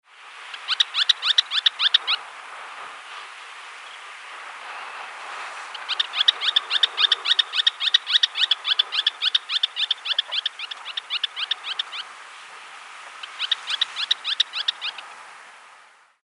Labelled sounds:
Common Miner (Geositta cunicularia)
- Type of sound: song
- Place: Pale Aike, XII Region, Chile
- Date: 2004-11-22